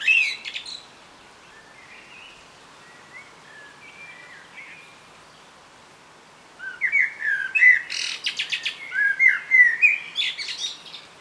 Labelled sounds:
Common Blackbird (Turdus merula)
- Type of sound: song